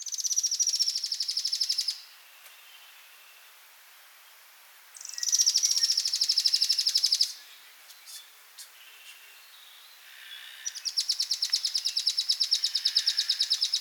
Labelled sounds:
Yellowhead (Mohoua ochrocephala)
- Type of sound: call